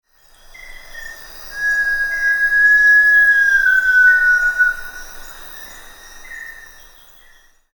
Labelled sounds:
White-winged Potoo (Nyctibius leucopterus)
- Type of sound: canto
- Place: RPPN Estação Veracel, Brazil
- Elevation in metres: 80
- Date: 2018-08-15 19:25